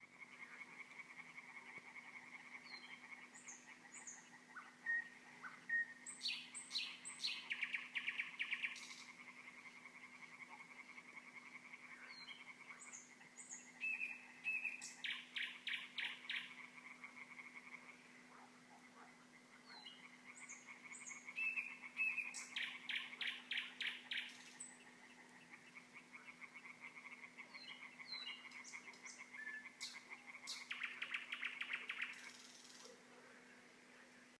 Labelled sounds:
Thrush Nightingale (Luscinia luscinia)
- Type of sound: song
- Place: Gmina Białowieża (near Białowieża), hajnowski, podlaskie, Poland
- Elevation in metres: 150
- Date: 2016-05-29 23:00